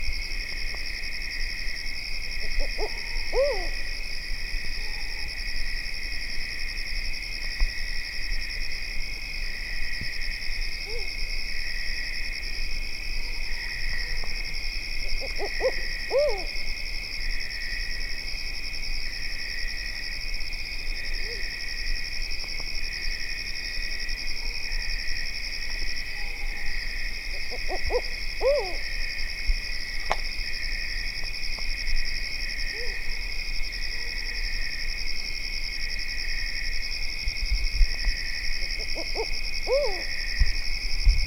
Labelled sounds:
Black-banded Owl (Strix huhula)
- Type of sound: song
- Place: Canaan - village, Peru
- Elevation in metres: 2000
- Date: 2022-07-13 20:00